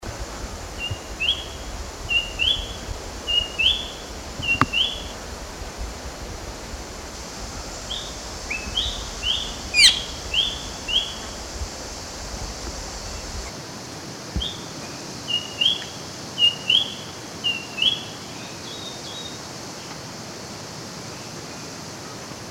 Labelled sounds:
Long-tailed Triller (Lalage leucopyga)
- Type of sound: song
- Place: lower Baranaigasi Ridge, Makira, Solomon Islands
- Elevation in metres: 350
- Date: 2006-12-06 07:50
- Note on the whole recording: Not seen. Tape ref. B 370, 374, 389-395